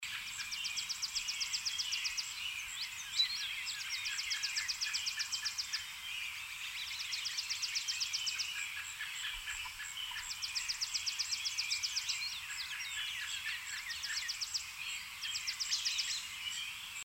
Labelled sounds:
Chipping Sparrow (Spizella passerina)
- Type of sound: song
- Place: Riviera Rd, backyard, United States
- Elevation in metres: 320
- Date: 2015-07-10